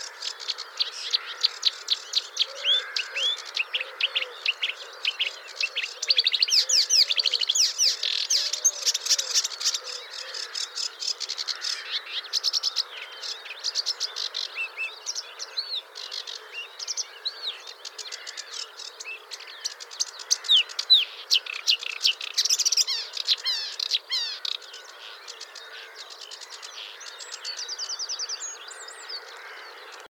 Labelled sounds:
Marsh Warbler (Acrocephalus palustris)
- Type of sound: song